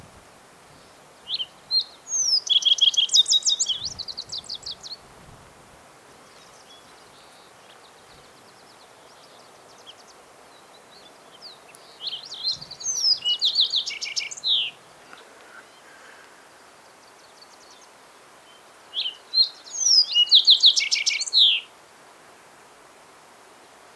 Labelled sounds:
Thick-billed Fox Sparrow (Passerella megarhyncha)
- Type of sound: song
- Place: High Trail near Agnew Meadow, Madera County, California, United States
- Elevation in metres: 2700
- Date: 2021-06-18 09:30